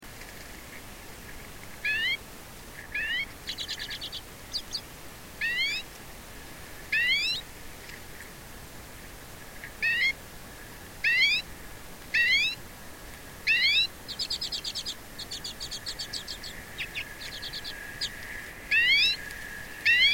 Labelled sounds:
Arctic Redpoll (Acanthis hornemanni)
- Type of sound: song
- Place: Dalton Highway n of Brooks Range, AK, United States
- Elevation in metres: 2
- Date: 2008-06-15
- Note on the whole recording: male perched in bush 10 feet from me, watched for 10 minutes, id certain